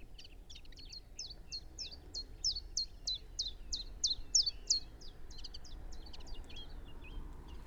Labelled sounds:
Common Chiffchaff (Phylloscopus collybita)
- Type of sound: song
- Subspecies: collybita
- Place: Ryedale District (near West Lutton), North Yorkshire, England, United Kingdom
- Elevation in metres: 80
- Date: 2023-04-08 07:59